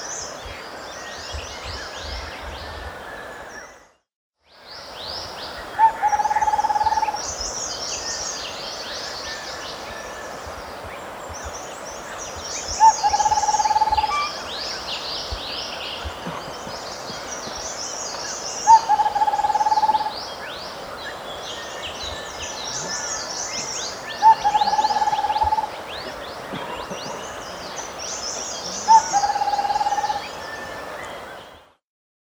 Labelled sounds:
White-browed Scimitar Babbler (Pomatorhinus schisticeps)